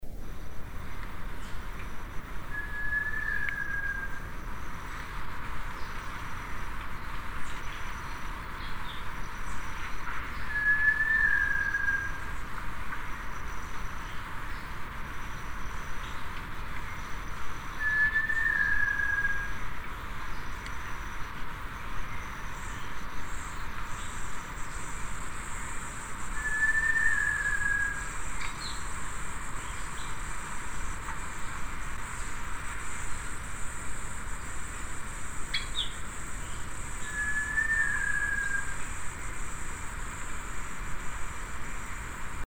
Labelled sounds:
Little Tinamou (Crypturellus soui)
- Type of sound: song
- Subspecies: caucae
- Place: Estacion La Pradera (parte alta), Municipio Don Matias, Antioquia, Colombia
- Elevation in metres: 1550
- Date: 2000-06-19 10:50